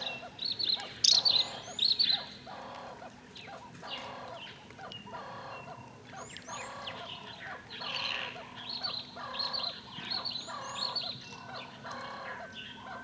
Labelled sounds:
Long-billed Crombec (Sylvietta rufescens)
- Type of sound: song